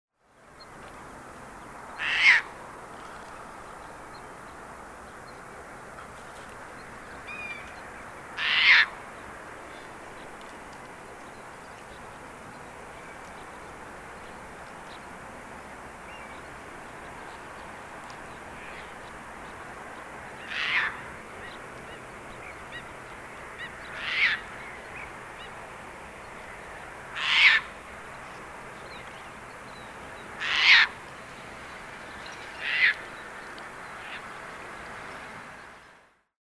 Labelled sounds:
Caspian Tern (Hydroprogne caspia)
- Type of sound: flight call
- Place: J Street Marina, Chula Vista, San Diego Co, California, United States
- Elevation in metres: 0
- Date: 2019-07-05 07:11
- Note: one high in flight